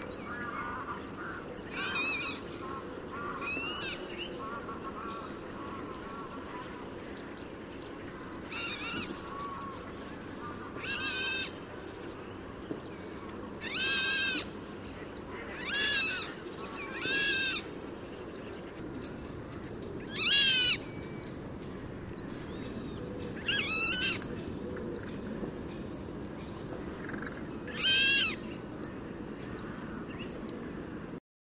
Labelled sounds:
Water Rail (Rallus aquaticus)
- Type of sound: call